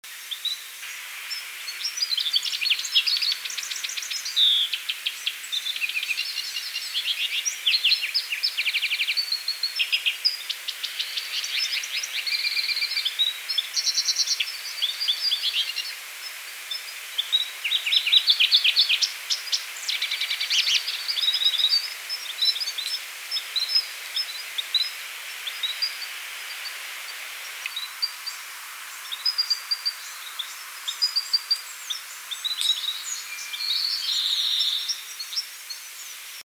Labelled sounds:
Lawrence's Goldfinch (Spinus lawrencei)
- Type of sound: song
- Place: Angeles NF--Devil's Canyon, Los Angeles County, California, United States
- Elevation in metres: 1700
- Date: 2015-05-11 07:48